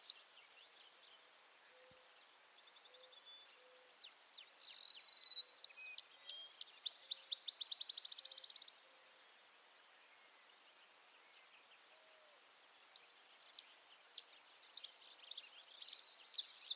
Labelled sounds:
Botteri's Sparrow (Peucaea botterii)
- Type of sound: song